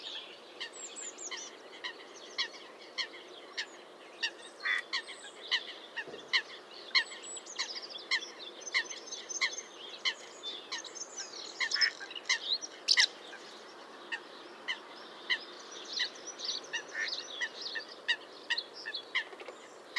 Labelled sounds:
Eurasian Coot (Fulica atra)
- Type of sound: call
- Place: Zone d'immersion de Willemeau, Tournai, Hainaut, Wallonie, Belgium
- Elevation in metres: 40
- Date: 2021-06-10 07:27